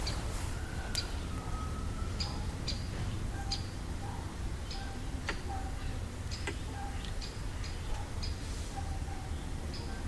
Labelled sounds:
Great Spotted Woodpecker (Dendrocopos major)
- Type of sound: call
- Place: Bourtange, Markegenotenweg (near Bourtange), Westerwolde, Groningen, Netherlands
- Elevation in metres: 0
- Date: 2022-08-02 17:12